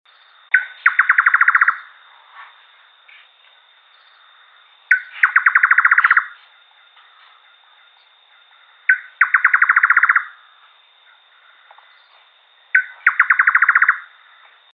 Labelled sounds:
Madagascar Nightjar (Caprimulgus madagascariensis)
- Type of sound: song
- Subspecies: madagascariensis
- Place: Berenty Private Reserve, spiny forest, Madagascar
- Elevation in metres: 120
- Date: 2012-11-05